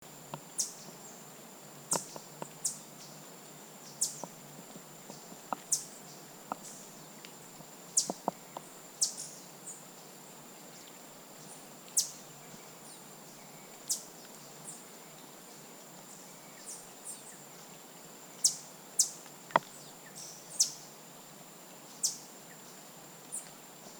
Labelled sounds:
Green Honeycreeper (Chlorophanes spiza)
- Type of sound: call
- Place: RPPN Estação Veracel, Porto Seguro, Bahia, Brazil
- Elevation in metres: 90
- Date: 2013-05-14 06:30
- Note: FCF0976 - Fonoteca Casa da Floresta